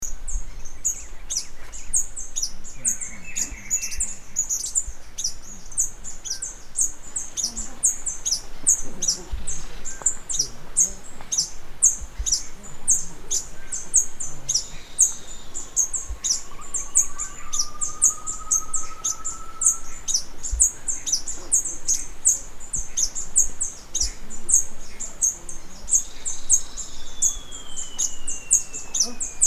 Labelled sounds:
Green-crowned Plovercrest (Stephanoxis lalandi)
- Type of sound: song
- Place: Macaé de Cima, Nova Friburgo, RJ, Brazil
- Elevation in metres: 1300
- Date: 2014-10-04 15:04
- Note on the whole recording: Chorus of song from birds in disturbed short-stature woodsy area in roadcut section of hillside